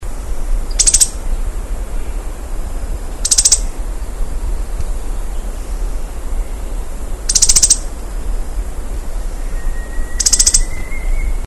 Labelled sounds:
White-bibbed Antbird (Myrmoderus loricatus)
- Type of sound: call
- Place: Itatiaia National Park - Agulhas Negras road, Brazil
- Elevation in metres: 1750
- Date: 1998-12-07 16:01
- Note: from a male